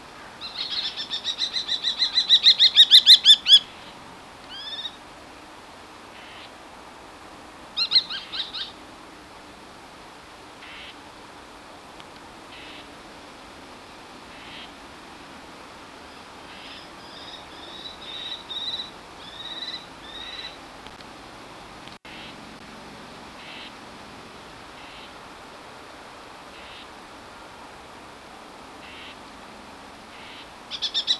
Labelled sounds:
Common Kestrel (Falco tinnunculus)
- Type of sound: call